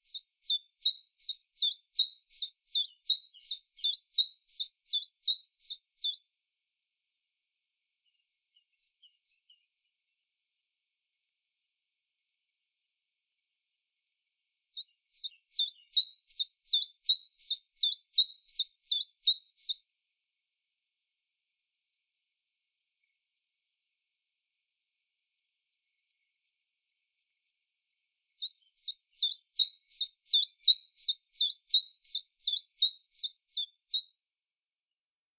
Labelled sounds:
Common Chiffchaff (Phylloscopus collybita)
- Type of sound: song